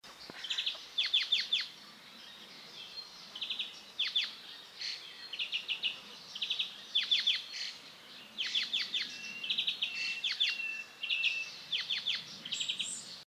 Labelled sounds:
European Greenfinch (Chloris chloris)
- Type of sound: song
- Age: adult
- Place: Otok Pag, Vlašići and environment, Croatia
- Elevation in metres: 10
- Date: 2022-05-22 07:29